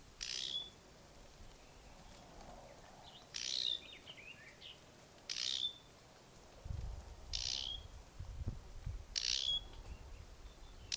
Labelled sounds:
Blyth's Reed Warbler (Acrocephalus dumetorum)
- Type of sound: alarm call